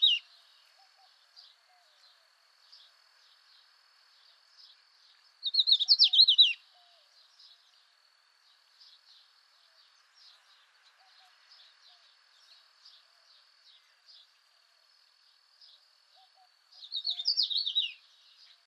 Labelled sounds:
Mangrove Warbler (Setophaga petechia)
- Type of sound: song